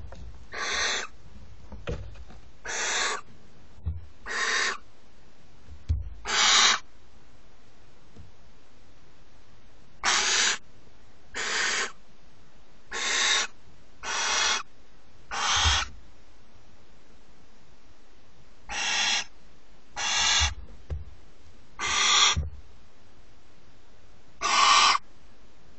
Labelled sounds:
Western Barn Owl (Tyto alba)
- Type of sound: call